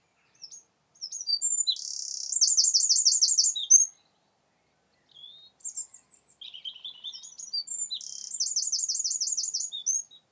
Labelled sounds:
Eurasian Wren (Troglodytes troglodytes)
- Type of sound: song
- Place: Underhill Farm, Peak National Park, Staffordshire, England, United Kingdom
- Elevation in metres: 340
- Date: 2020-03-27 06:00